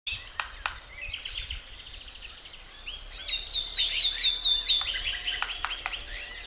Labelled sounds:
Great Spotted Woodpecker (Dendrocopos major)
- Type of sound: drumming
- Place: arroyo algarbe, hinojos, huelva, andalucía, Spain
- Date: 2016-04-14